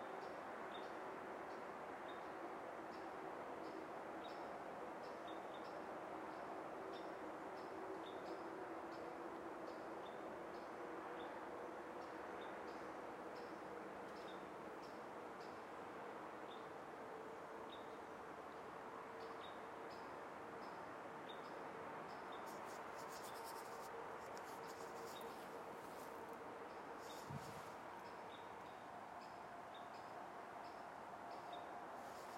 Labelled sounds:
Red Crossbill (Loxia curvirostra)
- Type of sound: call